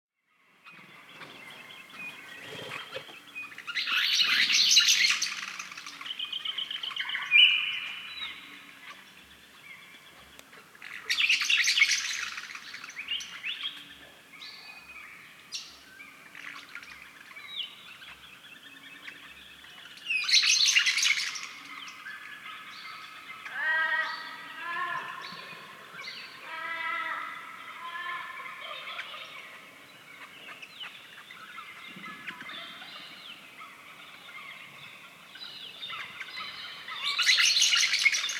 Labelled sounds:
Red-rumped Parrot (Psephotus haematonotus)
- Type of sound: call, song
- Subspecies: haematonotus
- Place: The Pilliga, New South Wales, Australia
- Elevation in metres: 320
- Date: 2020-06-27 09:00